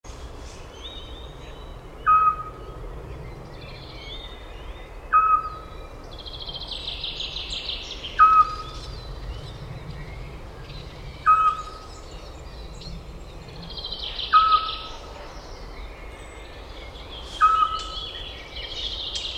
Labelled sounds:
Eurasian Scops Owl (Otus scops)
- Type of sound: song
- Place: Corte Franca, Provincia di Brescia, Lombardy, Italy
- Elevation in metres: 190
- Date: 2016-04-08 18:20